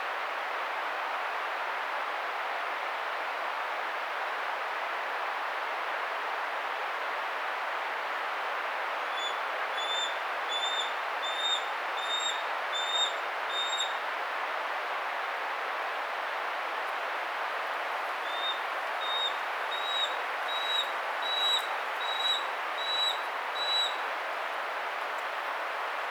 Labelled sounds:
Harris's Hawk (Parabuteo unicinctus)